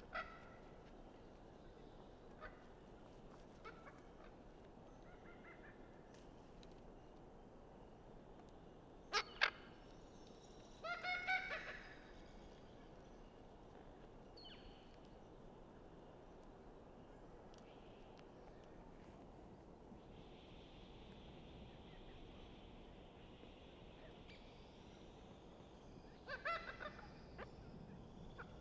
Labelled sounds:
Maroon-fronted Parrot (Rhynchopsitta terrisi)
- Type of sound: call